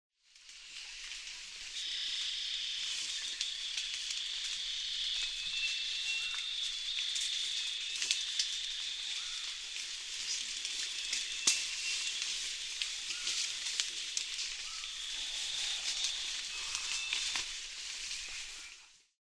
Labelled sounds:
Green-breasted Pitta (Pitta reichenowi)
- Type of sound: call
- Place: Kibale National Park, Western Region, Uganda
- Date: 2022-06-20 07:00
- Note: Calls of juveniles form the nest when parents came in to feed. Recorded from a safe distance, hence rather poor quality